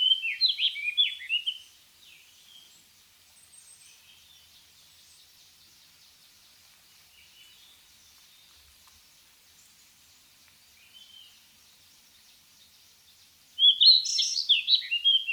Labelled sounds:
Green-backed Flycatcher (Ficedula elisae)
- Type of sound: song